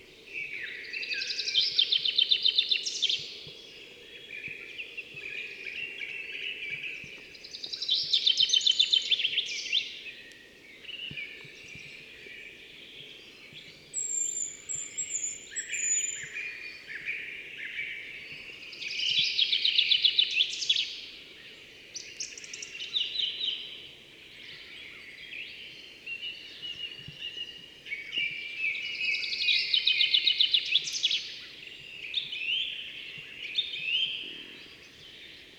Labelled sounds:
Hazel Grouse (Tetrastes bonasia)
- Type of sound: song